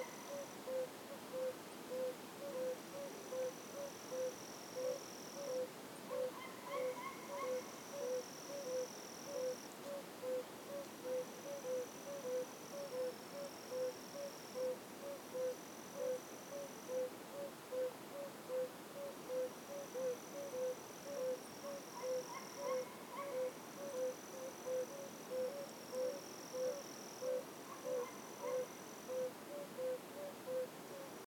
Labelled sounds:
Tawny Owl (Strix aluco)
- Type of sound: alarm call